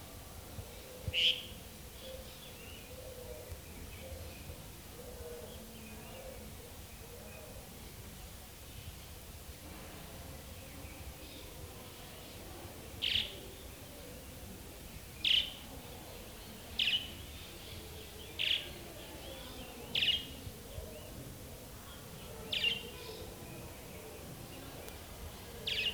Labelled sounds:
Southern Martin (Progne elegans)
- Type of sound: call
- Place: Córdoba: Embalse, Argentina
- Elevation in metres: 537
- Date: 2015-02-05 07:45
- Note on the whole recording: On buildings in park with exotic trees (eucalyptus, conifers)